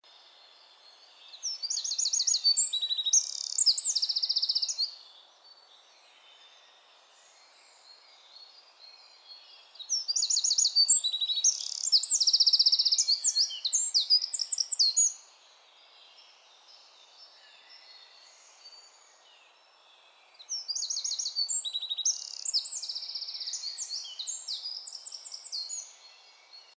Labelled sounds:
Eurasian Wren (Troglodytes troglodytes)
- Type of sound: song
- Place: Bürgerbusch, forest north of Highway, Germany
- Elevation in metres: 100
- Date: 2021-03-23 09:08